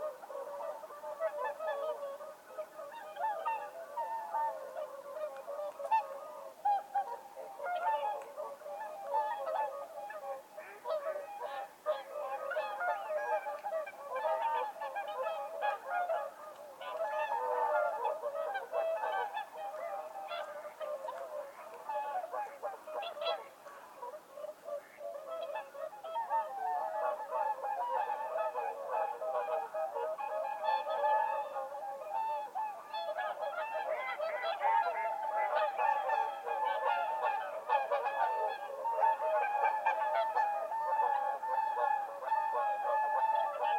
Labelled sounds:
Whooper Swan (Cygnus cygnus)